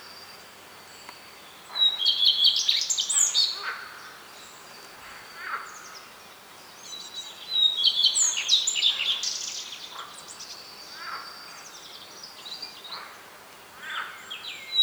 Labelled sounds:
Common Redstart (Phoenicurus phoenicurus)
- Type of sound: song